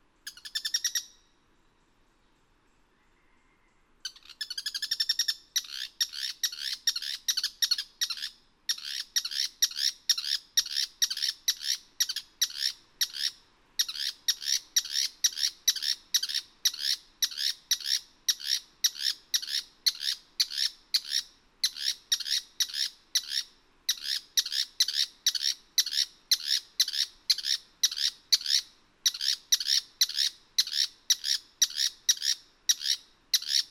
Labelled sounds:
Streak-breasted Treehunter (Thripadectes rufobrunneus)
- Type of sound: song